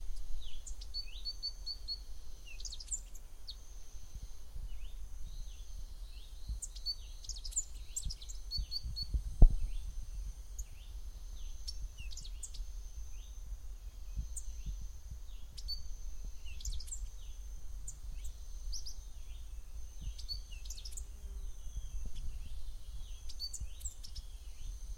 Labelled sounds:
White-vented Euphonia (Euphonia minuta)
- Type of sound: song
- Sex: male
- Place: Las Brisas Nature Reserve, Costa Rica
- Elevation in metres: 800
- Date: 2015-09-05 11:45
- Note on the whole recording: Full male plumage, singing 11m up in dead tree at forest edge. Cloud cover 75%